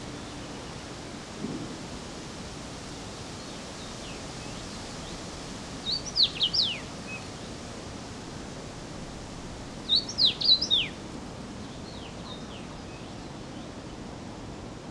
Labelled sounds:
Common Rosefinch (Carpodacus erythrinus)